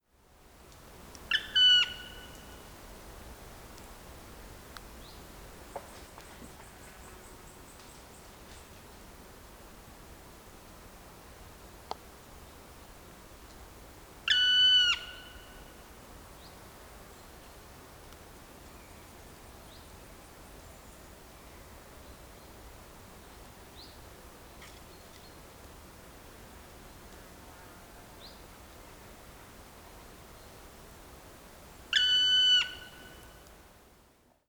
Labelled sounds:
Black Woodpecker (Dryocopus martius)
- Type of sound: song
- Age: adult
- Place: Sopron, Sopron–Fertődi, Gyor-Moson-Sopron, Hungary
- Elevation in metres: 440
- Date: 2018-09-11 17:00